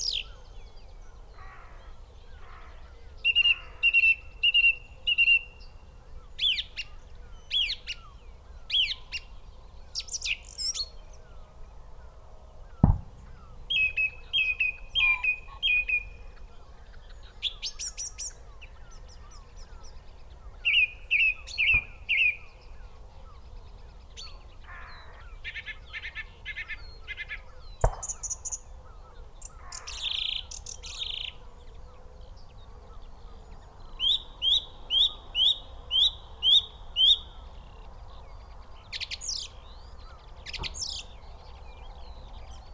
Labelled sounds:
Song Thrush (Turdus philomelos)
- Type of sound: song